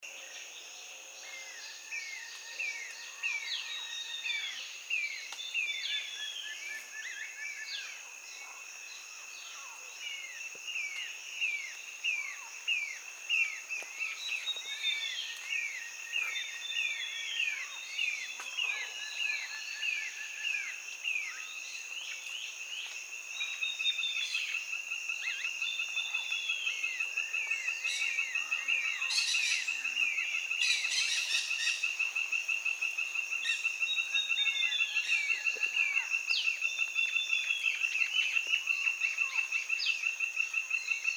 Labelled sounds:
Ihering's Antwren (Myrmotherula iheringi)
- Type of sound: call, song
- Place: Portillo, S of Iberia, Madre de Dios, Peru
- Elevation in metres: 300
- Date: 2011-11-16 07:20
- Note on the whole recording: Response to playback from a pair in a mixed-species flock in dense Guadua, 4-5m up. Broken canopy overhead. Simultaneously being recorded by Michael Harvey. Both individuals collected (CORBIDI). Note the very similiar-sounding M. sclateri after about 1:40 which differs with slower-paced rising (rather than falling) notes